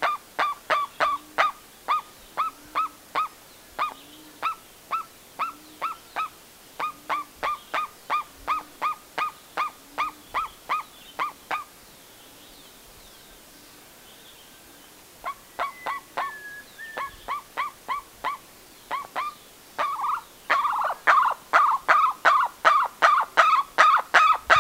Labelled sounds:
Band-tailed Guan (Penelope argyrotis)
- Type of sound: alarm call